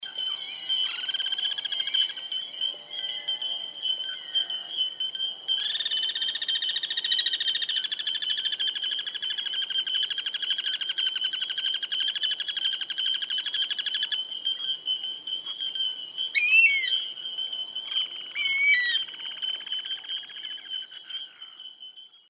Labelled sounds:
Guira Cuckoo (Guira guira)
- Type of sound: call, song
- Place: Reserva Volta Velha, Itapoá, SC, Brazil
- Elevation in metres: 10
- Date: 2002-08-29 16:52
- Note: Area in lowland forest on white sand cleared for a heart-of-palm plantation. Several birds in a tree